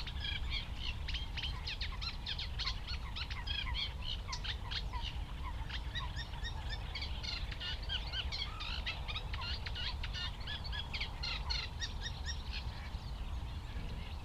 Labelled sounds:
Eurasian Reed Warbler (Acrocephalus scirpaceus)
- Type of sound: song